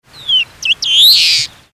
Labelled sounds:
Long-tailed Meadowlark (Leistes loyca)
- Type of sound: song
- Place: Bahia Blanca, Buenos Aires, Argentina
- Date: 1999-12-11